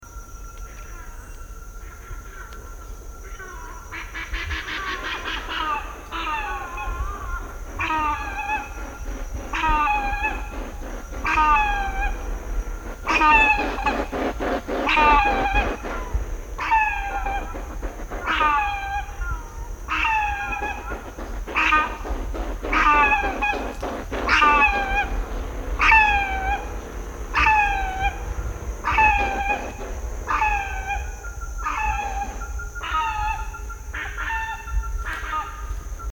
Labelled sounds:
Black-casqued Hornbill (Ceratogymna atrata)
- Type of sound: call
- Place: Semuliki Forest NP, Uganda
- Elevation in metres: 600
- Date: 2009-08-03 09:00